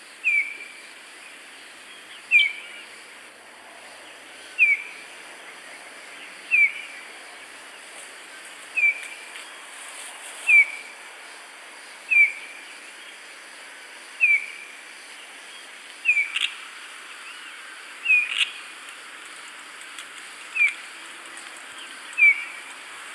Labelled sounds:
White-tailed Kite (Elanus leucurus)
- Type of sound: alarm call, call, aggressive call
- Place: Guacuri, Itupeva, São Paulo, Brazil
- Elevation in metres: 800
- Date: 2017-11-09 17:15